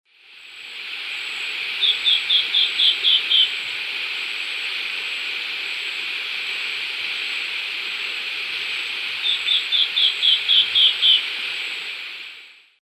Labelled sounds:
Black-faced Antbird (Myrmoborus myotherinus)
- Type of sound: song
- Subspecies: elegans
- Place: Napo: Campococha area, Ecuador
- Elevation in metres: 500
- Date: 1995-12-24 15:50